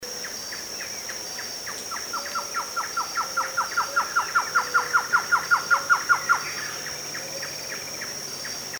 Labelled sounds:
Blue-crowned Trogon (Trogon curucui)
- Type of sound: song
- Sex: male
- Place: Altos, Piaui, Brazil
- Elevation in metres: 220
- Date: 1998-03-06 06:42
- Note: edge of disturbed humid forest